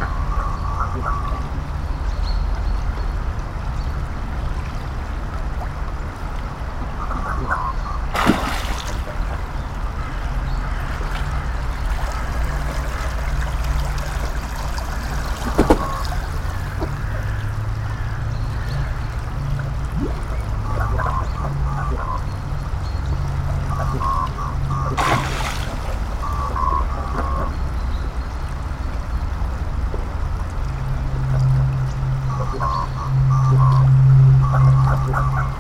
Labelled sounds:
Common Merganser (Mergus merganser)